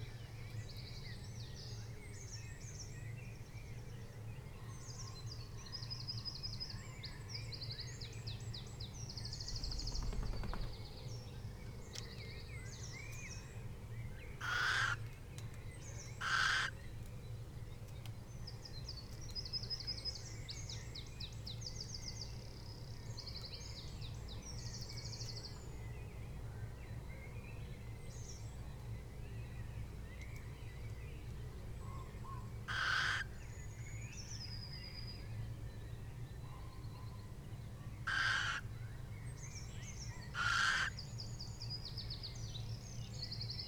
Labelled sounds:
Little Owl (Athene noctua)
- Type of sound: call